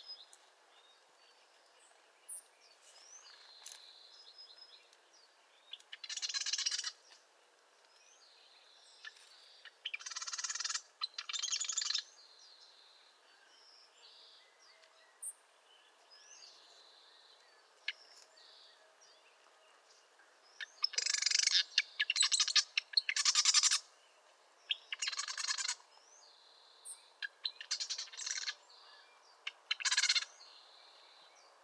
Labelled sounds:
Marsh Wren (Cistothorus palustris)
- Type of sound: song